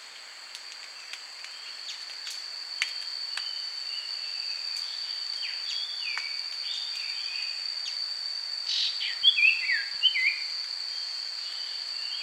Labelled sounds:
Common Iora (Aegithina tiphia)
- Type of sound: song